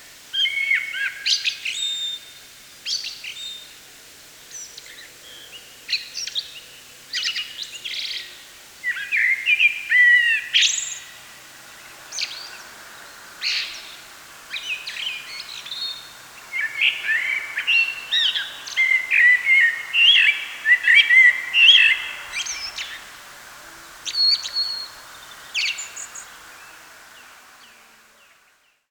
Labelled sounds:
Song Thrush (Turdus philomelos)
- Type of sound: song